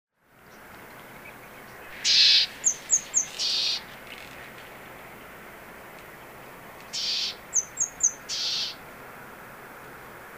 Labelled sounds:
Black-tailed Gnatcatcher (Polioptila melanura)
- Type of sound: song
- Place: Bill Williams Rv, NWR, HQ and Delta, La Paz County, Arizona, United States
- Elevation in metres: 140
- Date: 2018-01-17 10:51